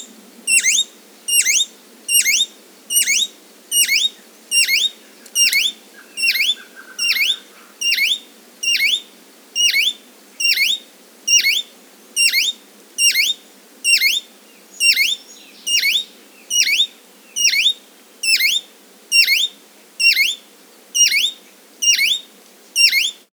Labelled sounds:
Green-backed Becard (Pachyramphus viridis)
- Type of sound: song